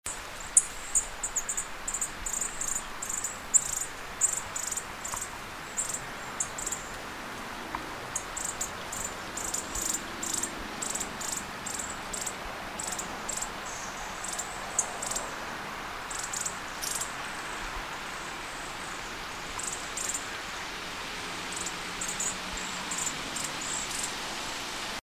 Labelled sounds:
Chipping Sparrow (Spizella passerina)
- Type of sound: call
- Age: nestling
- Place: Swan Lake, Victoria, Vancouver Island, BC, Canada
- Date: 2012-08-05 11:10
- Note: juvenile begging calls; high "tick" calls were from fledglings as well. Recorded on a Marantz PMD661 recorder using a Sennheiser ME66 microphone